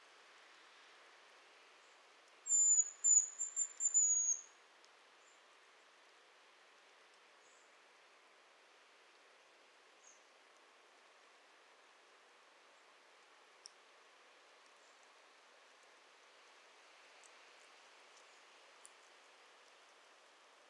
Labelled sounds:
Hazel Grouse (Tetrastes bonasia)
- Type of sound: song
- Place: Grande-Rivière Château, Jura, Bourgogne-Franche-Comté, France
- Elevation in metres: 1100
- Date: 2021-04-05 07:00